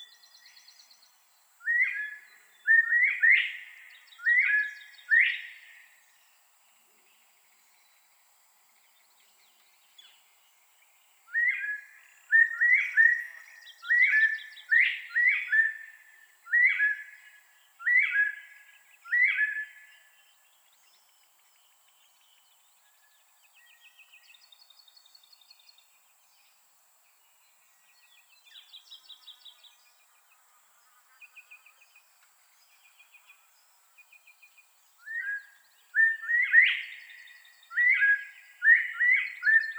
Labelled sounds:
Northern Bobwhite (Colinus virginianus)